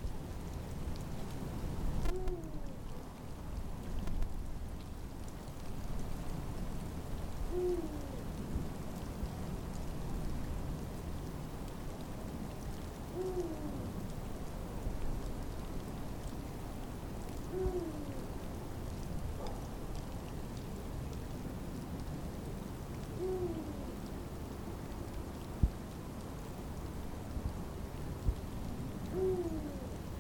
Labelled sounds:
Eurasian Eagle-Owl (Bubo bubo)
- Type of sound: song